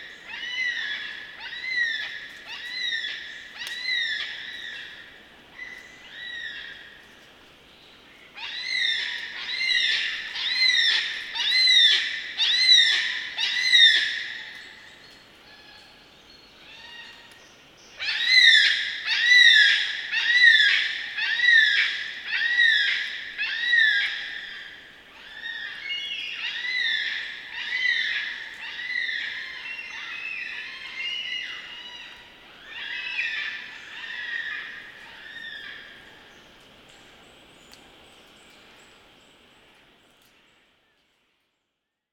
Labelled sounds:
Yellow-tailed Black Cockatoo (Zanda funerea)
- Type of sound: flight call